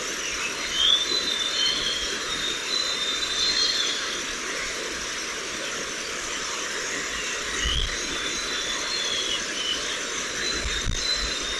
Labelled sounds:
Grey-chested Jungle Flycatcher (Cyornis umbratilis)
- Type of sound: song
- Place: Borneo Rainforest Lodge, Danum Valley, Sabah, Borneo, Malaysia
- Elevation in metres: 170
- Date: 2015-01-15 10:00
- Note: Overpowered by insect noise